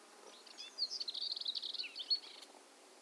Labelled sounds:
Marmora's Warbler (Curruca sarda)
- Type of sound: song
- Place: Col de Cataro, France
- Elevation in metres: 200
- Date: 2023-06-27 07:30